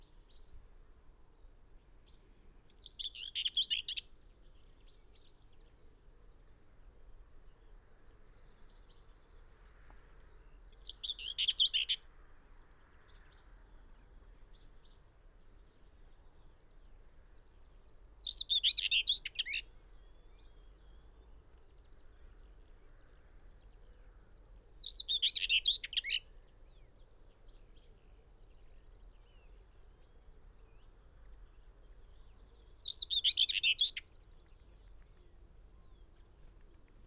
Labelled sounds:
Common Whitethroat (Curruca communis)
- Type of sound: song, subsong
- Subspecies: communis
- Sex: male
- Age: adult
- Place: Ryedale District, (near Weaverthorpe), North Yorkshire, England, United Kingdom
- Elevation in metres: 100
- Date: 2022-04-28 07:59